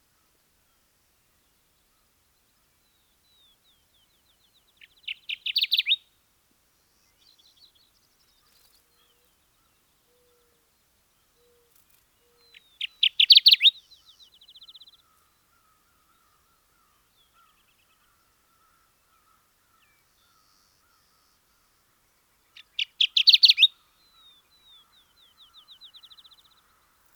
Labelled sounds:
Kirtland's Warbler (Setophaga kirtlandii)
- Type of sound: song